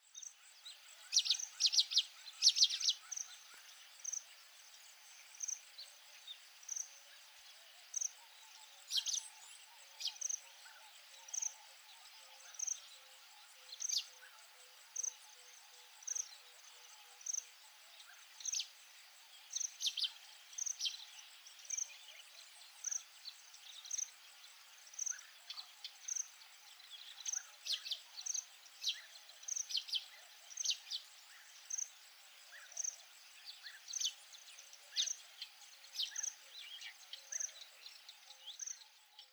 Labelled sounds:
Sudan Golden Sparrow (Passer luteus)
- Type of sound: call
- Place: Lagune de Somone (Nguekokhe), Senegal
- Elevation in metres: 0
- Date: 2017-10-10 07:30
- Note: A few birds calling in acacia woodland